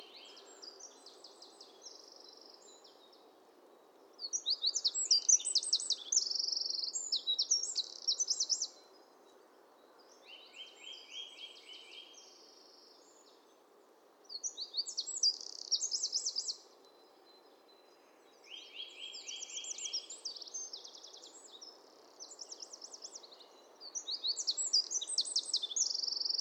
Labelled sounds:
Eurasian Wren (Troglodytes troglodytes)
- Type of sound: song
- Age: adult
- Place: Séméac, bois de la Barthe, Hautes-Pyrénées, Occitanie, France
- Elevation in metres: 340
- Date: 2023-03-05 13:32
- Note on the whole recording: In a training about birds